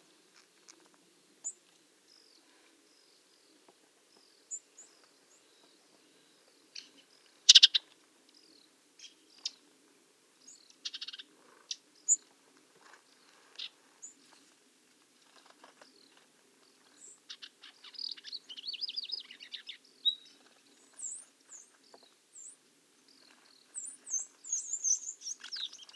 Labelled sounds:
House Wren (Troglodytes aedon)